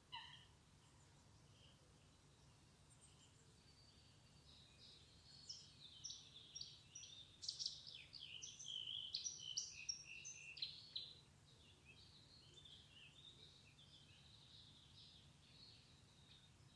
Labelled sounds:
Marsh Warbler (Acrocephalus palustris)
- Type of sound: song